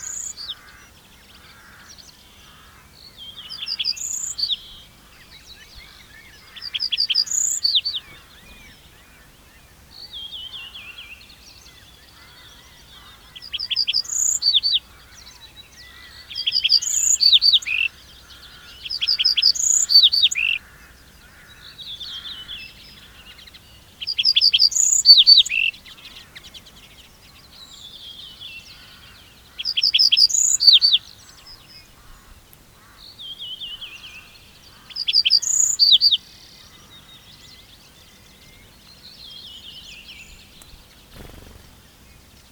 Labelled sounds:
Little Bunting (Emberiza pusilla)
- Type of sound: song